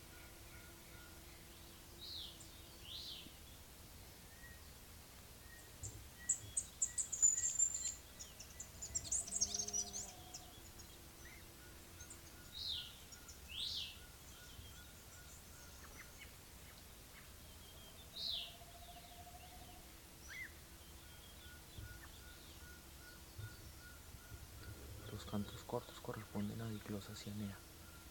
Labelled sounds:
Masked Flowerpiercer (Diglossa cyanea)